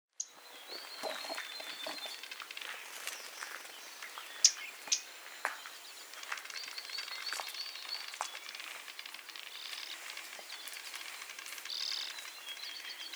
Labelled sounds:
New Zealand Fernbird (Poodytes punctatus)
- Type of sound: call
- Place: Waipapa Ecological Area, Pureora Forest, North Island, New Zealand
- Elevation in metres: 300
- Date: 2016-11-22 07:00
- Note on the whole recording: Natural vocalizations (chips and quiet grinding trill) from two birds from two pairs (same as in XC344715) in second growth of Manuka and Scotch Broom near podocarp forest. The birds were about 1-3m up in dense brush